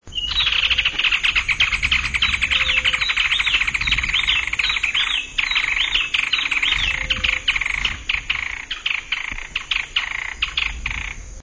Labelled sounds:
Plain Softtail (Thripophaga fusciceps)
- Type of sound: song
- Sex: female, male
- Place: Yacuma, Beni Department, Bolivia
- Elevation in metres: 190
- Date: 1998-10-04 06:30
- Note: Duet of a softail pair in marsh vegetation along a channel